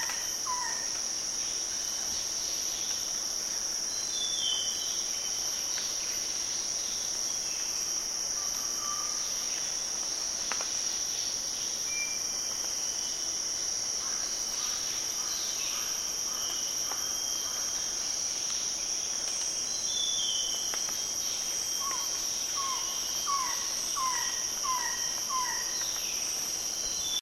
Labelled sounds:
Red-naped Trogon (Harpactes kasumba)
- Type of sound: song